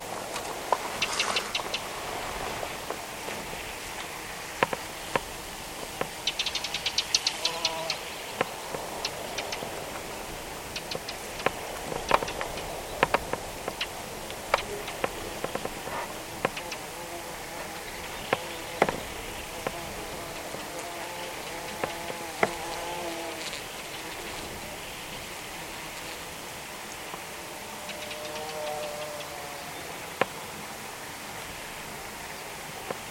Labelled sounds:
Ring Ouzel (Turdus torquatus)
- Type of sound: alarm call
- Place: Ammarnas, Swedish Lapland, Sweden
- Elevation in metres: 420
- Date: 2019-06-15 08:09
- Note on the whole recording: Two Turdus merula sized dark thrushes seen just previously on the alpine heath. Probably one of these heard in the recording